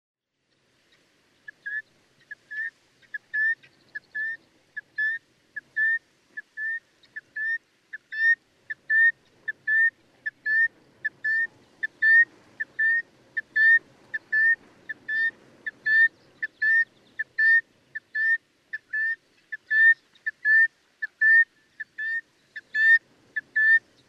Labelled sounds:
Helmeted Guineafowl (Numida meleagris)
- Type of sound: song
- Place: Chelmsford Nature Reserve, Kwazulu-Natal, South Africa
- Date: 2014-10-26 07:00